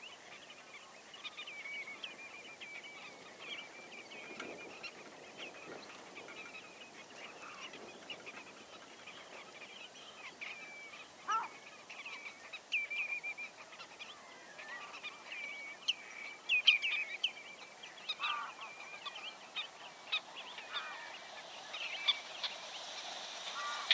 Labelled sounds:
Spotted Redshank (Tringa erythropus)
- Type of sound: flight call, , wingbeats
- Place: Lauwersoog, Kustweg, Netherlands
- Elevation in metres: 4
- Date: 2023-07-14 06:00